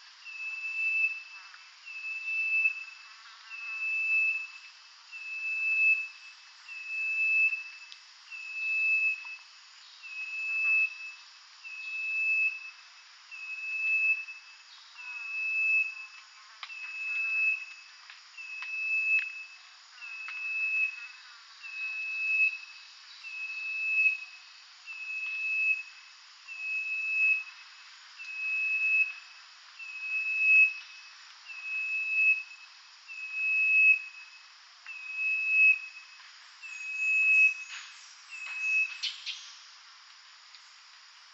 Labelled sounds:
Yellow-breasted Tailorbird (Orthotomus samarensis)
- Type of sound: song